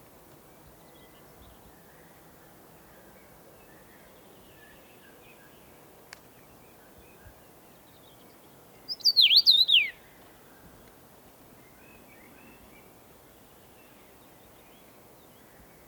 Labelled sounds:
Common Rosefinch (Carpodacus erythrinus)
- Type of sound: song